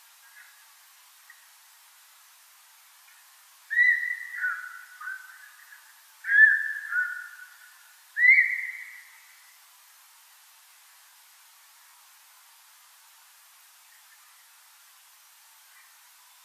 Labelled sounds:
Greater Spotted Eagle (Clanga clanga)